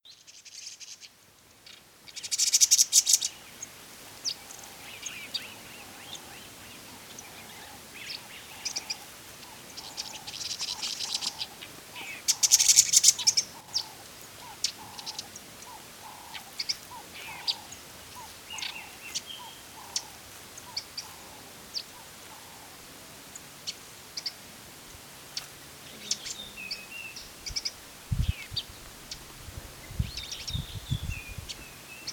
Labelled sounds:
Karoo Scrub Robin (Cercotrichas coryphoeus)
- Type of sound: call, song
- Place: Grahamstown, Western District, Eastern Cape, South Africa
- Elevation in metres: 380
- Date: 2015-06-06 09:30